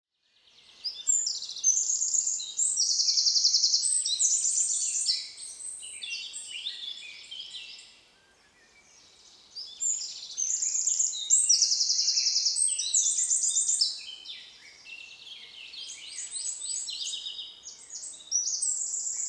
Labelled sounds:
Eurasian Wren (Troglodytes troglodytes)
- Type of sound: call, song
- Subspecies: hyrcanus
- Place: Ziarat, Golestan Province, Iran
- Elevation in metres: 1200
- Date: 2022-04-27 08:40